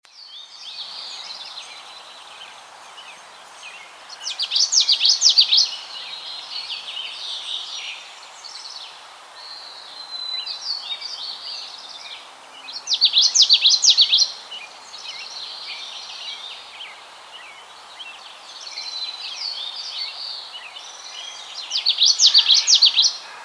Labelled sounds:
Common Yellowthroat (Geothlypis trichas)
- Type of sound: song
- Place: Sand Ricer Delta Park, Troutdale, Multnomah County, Oregon, United States
- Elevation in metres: 10
- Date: 2018-05-17 11:15